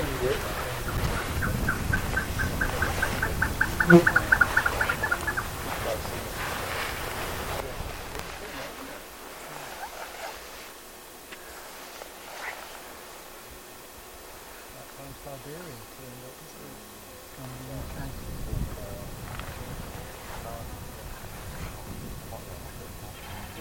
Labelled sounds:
Przevalski's Partridge (Alectoris magna)
- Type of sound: song
- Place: Haixi, Qinghai, China
- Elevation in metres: 3300
- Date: 2014-07-03 09:30
- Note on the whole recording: A lone male sitting atop a ridge with another responding in the distance